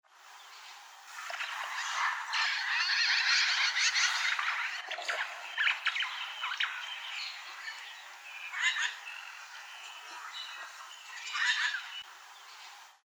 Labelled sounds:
Ashy Starling (Lamprotornis unicolor)
- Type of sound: call
- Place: Tarangire National Park, Manyara, Tanzania
- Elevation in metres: 1200
- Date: 2011-11-10 18:23
- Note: Four individuals calling from small bushes in dry woodland